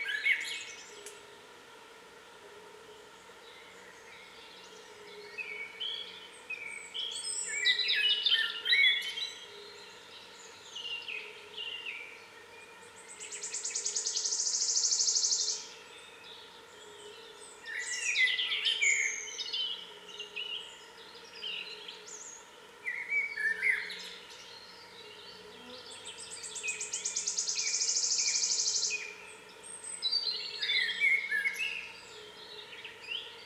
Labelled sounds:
Wood Warbler (Phylloscopus sibilatrix)
- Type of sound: song